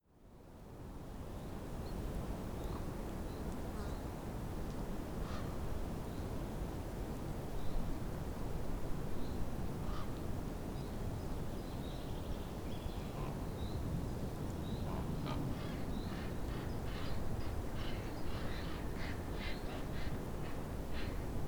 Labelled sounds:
Northern Raven (Corvus corax)
- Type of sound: begging call, call
- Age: juvenile
- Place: Naturpark Stromberg-Heuchelberg, Baden-Württemberg, Germany
- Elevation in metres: 400
- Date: 2017-04-10 14:13
- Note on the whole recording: I saw a Northern Raven dive in the crown of a tall Pine, and heard faint calls. It took a bit to realize that these were begging calls of nestlings. Of course I hopped off immediately. I came back a few months later and found the empty nest. Not exact location due to conservation